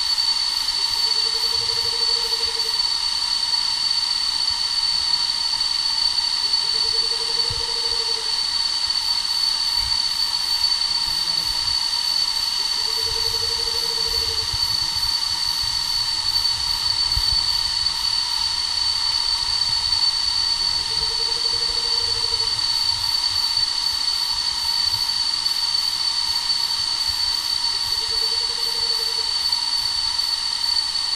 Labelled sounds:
Negros Bleeding-heart (Gallicolumba keayi)
- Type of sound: song